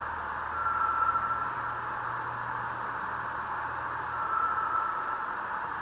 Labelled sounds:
Solitary Tinamou (Tinamus solitarius)
- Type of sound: song
- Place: Parque Nacional da Serra do Itajaí, Botuverá, Santa Catarina, Brazil
- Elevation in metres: 340
- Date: 2013-09-25 18:22